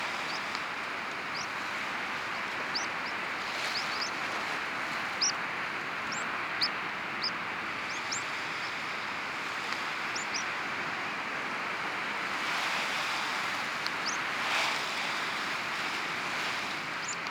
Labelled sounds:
European Rock Pipit (Anthus petrosus)
- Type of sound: flight call
- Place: Île-de-Sein, Finistère, Bretagne, France
- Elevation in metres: 0
- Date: 2019-10-09 09:00